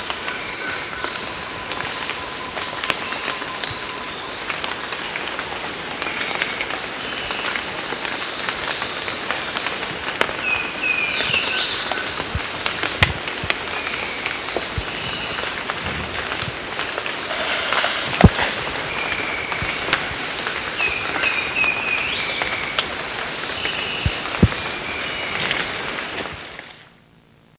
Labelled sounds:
Black-and-white Becard (Pachyramphus albogriseus)
- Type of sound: song